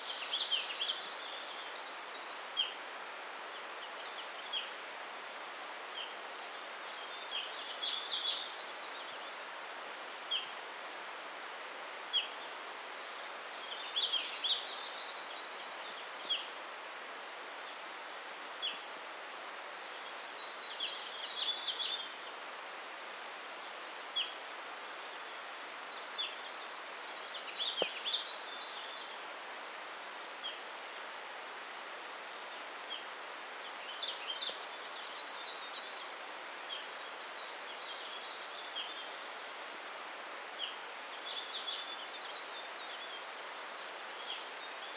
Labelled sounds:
Indian Blue Robin (Larvivora brunnea)
- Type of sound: song